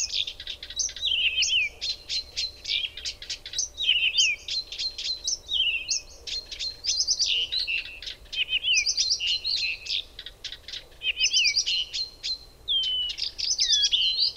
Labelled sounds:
Blyth's Reed Warbler (Acrocephalus dumetorum)